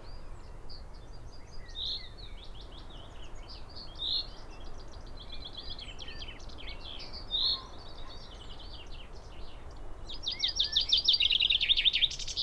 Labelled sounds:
Common Chaffinch (Fringilla coelebs)
- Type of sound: song